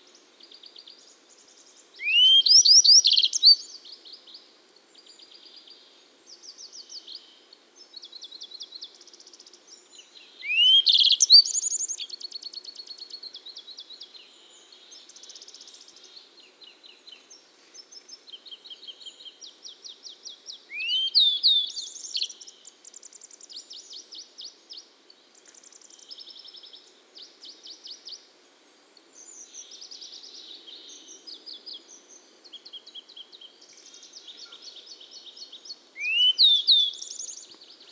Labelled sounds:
Yellow-browed Bunting (Emberiza chrysophrys)
- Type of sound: song